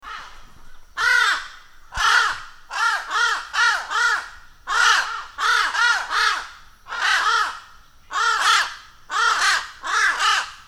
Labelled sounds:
White-billed Crow (Corvus woodfordi)
- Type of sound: call
- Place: Isabel Island - 500m sw of Tiratonga village, Solomon Islands
- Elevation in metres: 550
- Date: 2015-09-23 07:47